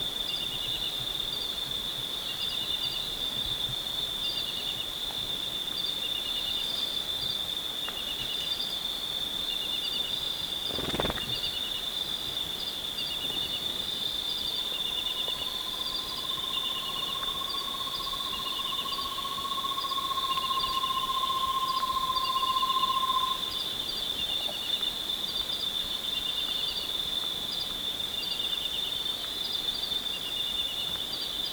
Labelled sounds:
Buff-fronted Owl (Aegolius harrisii)
- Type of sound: song